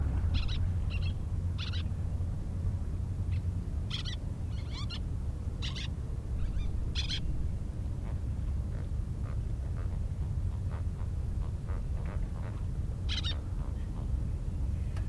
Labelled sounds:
Damara Tern (Sternula balaenarum)
- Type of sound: call
- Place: Walvis Bay Salt Pans, Namibia
- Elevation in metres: 0
- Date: 2016-10-21 09:00